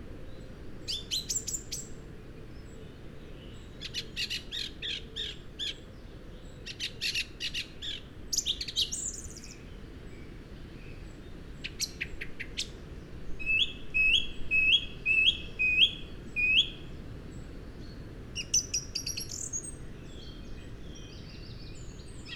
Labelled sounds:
Song Thrush (Turdus philomelos)
- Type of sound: song